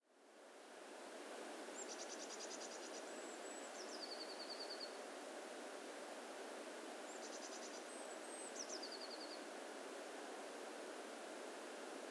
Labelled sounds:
Eurasian Blue Tit (Cyanistes caeruleus)
- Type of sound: song
- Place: Tychy Hetmańska (near Tychy), Tychy, śląskie, Poland
- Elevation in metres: 260
- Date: 2020-04-12 03:36